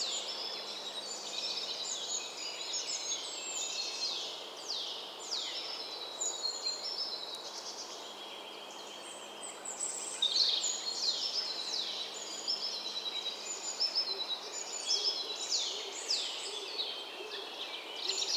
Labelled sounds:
Great Spotted Woodpecker (Dendrocopos major)
- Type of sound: drumming